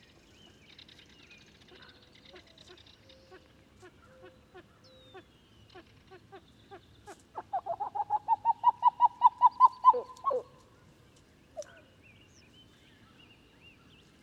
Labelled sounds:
Pied-billed Grebe (Podilymbus podiceps)